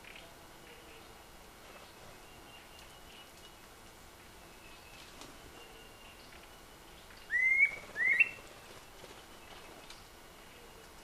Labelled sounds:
Santa Marta Antpitta (Grallaria bangsi)
- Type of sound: song